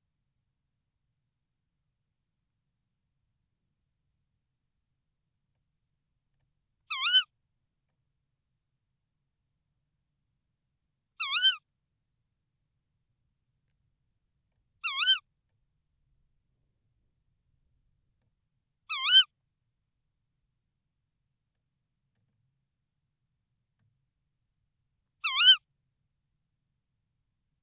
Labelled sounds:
Tawny Owl (Strix aluco)